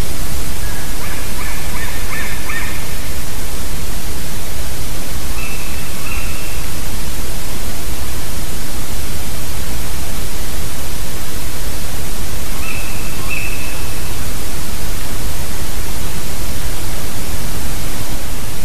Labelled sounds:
White-tailed Eagle (Haliaeetus albicilla)